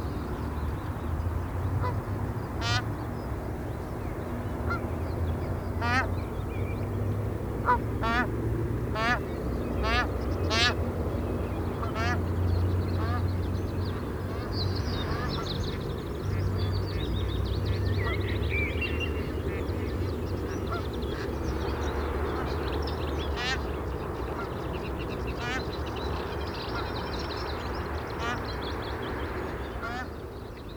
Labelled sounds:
Bar-headed Goose (Anser indicus)